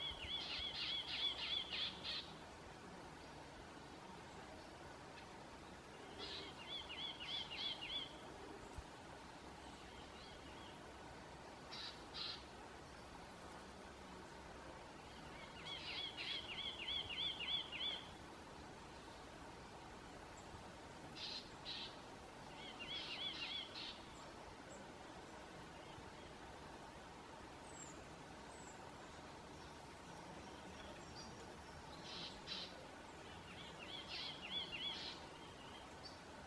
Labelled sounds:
Algerian Nuthatch (Sitta ledanti)